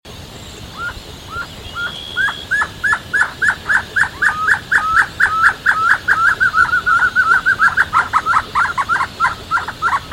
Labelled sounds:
Two-banded Puffbird (Hypnelus bicinctus)
- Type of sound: duet
- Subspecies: bicinctus
- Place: Hato Masaguaral, 54 km S Calabozo, Aragua, Venezuela
- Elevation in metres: 64
- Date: 1985-01-12 18:00